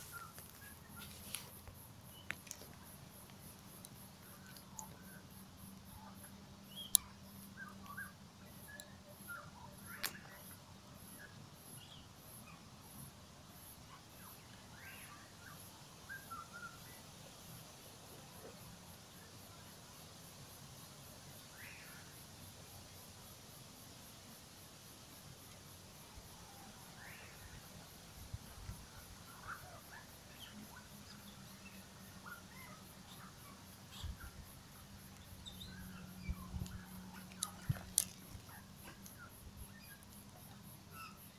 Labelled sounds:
Superb Lyrebird (Menura novaehollandiae)